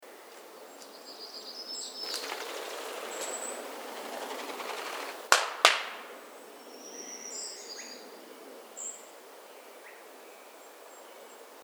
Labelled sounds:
Spruce Grouse (Canachites canadensis)
- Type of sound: song
- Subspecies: franklinii
- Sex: male
- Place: Keenes Horse Camp/ Muddy Meadows Area, Skamania County, Washington, United States
- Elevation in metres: 1300
- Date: 2015-06-18 08:05
- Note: Male lek - flying short distance down to ground and clapping wings upon landing